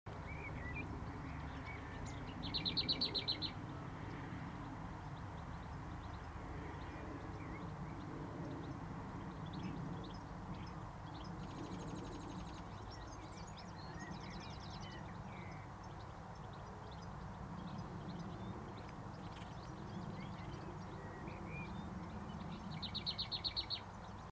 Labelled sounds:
Lesser Whitethroat (Curruca curruca)
- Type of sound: song
- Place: Hettlingen, Winterthur, Zürich, Switzerland
- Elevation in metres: 420
- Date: 2021-05-02 11:00